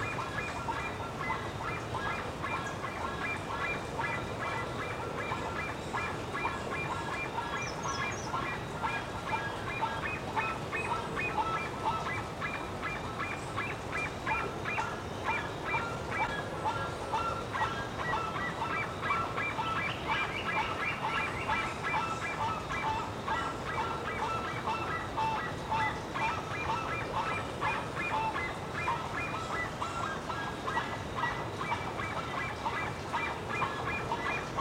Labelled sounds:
Cauca Guan (Penelope perspicax)
- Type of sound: alarm call